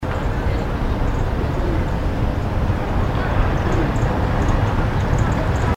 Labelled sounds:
Rock Dove (Columba livia)
- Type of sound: song
- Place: Cuzco: 'Inca Trail' between Wynnawaynu and Machu Picchu, Peru
- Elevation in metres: 3000
- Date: 2011-11-13 08:00